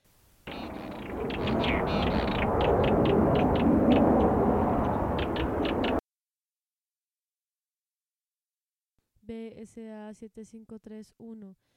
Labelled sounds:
Apolinar's Wren (Cistothorus apolinari)
- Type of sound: song
- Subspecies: apolinari
- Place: Humedal de Tibanica, Bosa, Bogotá D.C., Colombia
- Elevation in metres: 2546
- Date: 2000-06-01